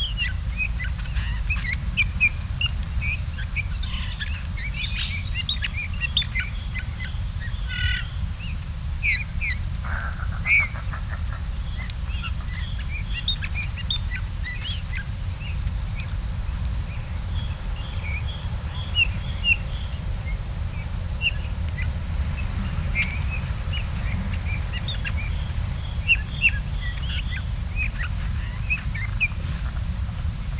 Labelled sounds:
Eurasian Bullfinch (Pyrrhula pyrrhula)